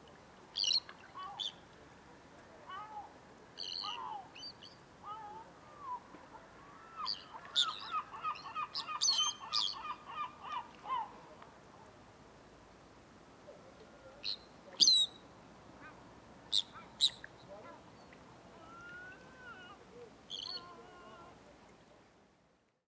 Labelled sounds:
Sandwich Tern (Thalasseus sandvicensis)